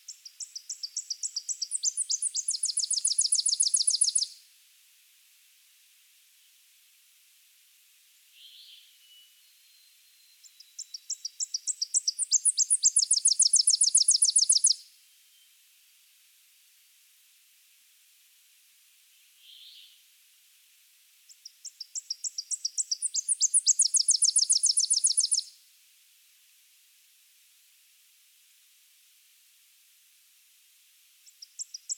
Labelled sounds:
Tennessee Warbler (Leiothlypis peregrina)
- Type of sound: song